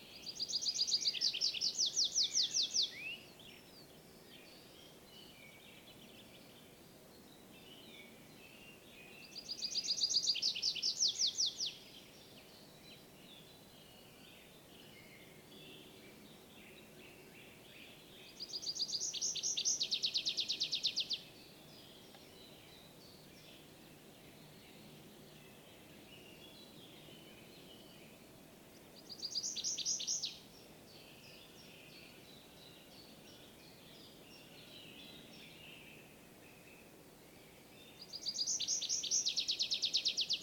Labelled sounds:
Tree Pipit (Anthus trivialis)
- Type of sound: song